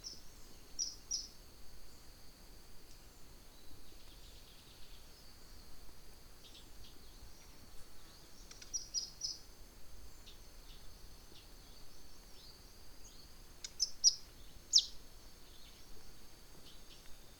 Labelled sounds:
Regal Sunbird (Cinnyris regius)
- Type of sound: call
- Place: Mgahinga National Park, Kisoro, Uganda
- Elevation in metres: 2400
- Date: 2005-11-23 15:00
- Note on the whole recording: No modification. Near the entrance of the Mgahinga Gorilla NP